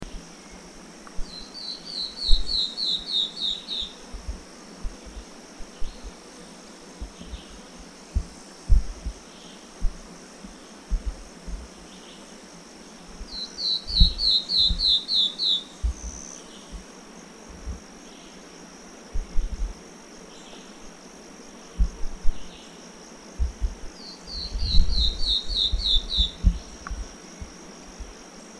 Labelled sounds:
Star-throated Antwren (Rhopias gularis)
- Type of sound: song
- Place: APA Capivari Monos, São Paulo, SP, Brazil
- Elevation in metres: 700
- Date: 2012-01-04 10:00